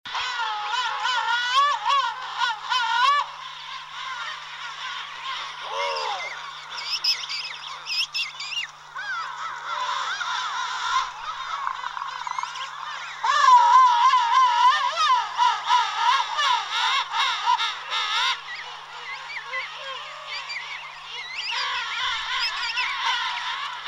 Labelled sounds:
King Penguin (Aptenodytes patagonicus)
- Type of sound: colony
- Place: Macquarie Island, Australia
- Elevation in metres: 1
- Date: 2000-11-29